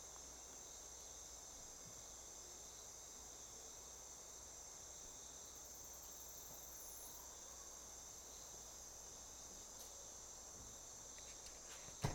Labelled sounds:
Common Potoo (Nyctibius griseus)
- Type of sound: song